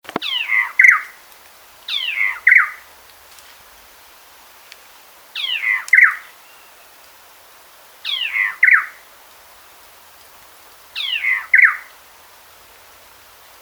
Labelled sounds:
Moustached Wren (Pheugopedius genibarbis)
- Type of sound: call
- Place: Reserva Ecológica de Guapi Açu (REGUA), RJ, Brazil
- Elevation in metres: 30
- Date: 2017-09-22 09:00
- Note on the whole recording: About 15ft away in early successional forest